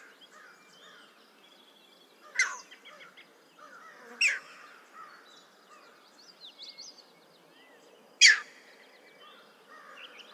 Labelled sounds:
Green Heron (Butorides virescens)
- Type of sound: call